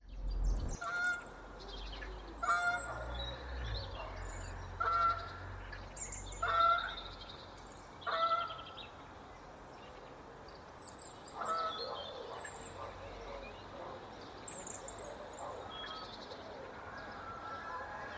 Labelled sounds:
Canada Goose (Branta canadensis)
- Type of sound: flight call
- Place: Brederolaan, Eindhoven, Noord-Brabant, Netherlands
- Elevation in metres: 20
- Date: 2023-02-04 08:29